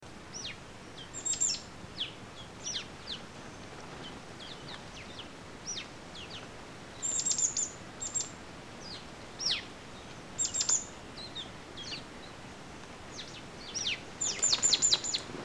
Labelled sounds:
Mountain Bulbul (Ixos mcclellandii)
- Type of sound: call
- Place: Mawphlang, Shillong, Meghalaya, India
- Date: 1998-01-02